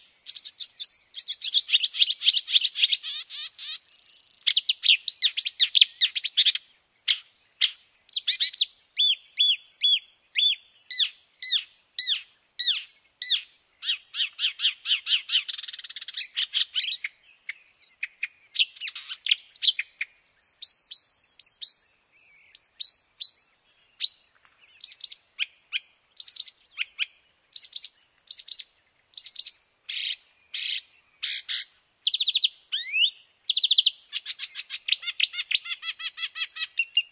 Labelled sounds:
Marsh Warbler (Acrocephalus palustris)